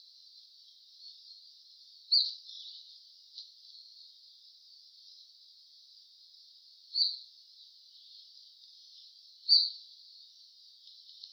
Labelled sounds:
Common Chiffchaff (Phylloscopus collybita)
- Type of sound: call
- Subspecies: tristis
- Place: Trappes, Yvelines, Île-de-France, France
- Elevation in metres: 160
- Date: 2016-12-29 15:00